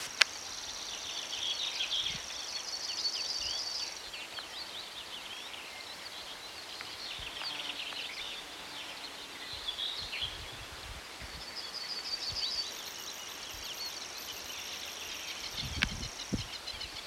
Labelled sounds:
Common Grasshopper Warbler (Locustella naevia)
- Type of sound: song
- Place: Strängnäs Municipality, Södermanland County, Sweden
- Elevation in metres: 10
- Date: 2022-05-19 7:00